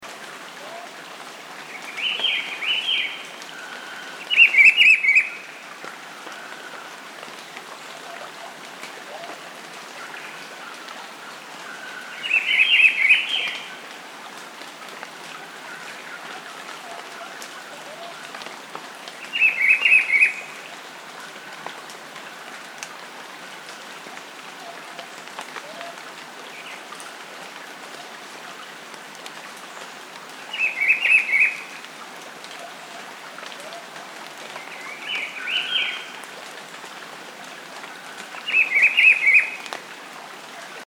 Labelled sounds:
Rufous-browed Peppershrike (Cyclarhis gujanensis)
- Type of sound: song
- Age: adult
- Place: Reserva Biológica do Tinguá, Nova Iguaçu, RJ, Brazil
- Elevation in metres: 800
- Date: 2021-07-28 09:00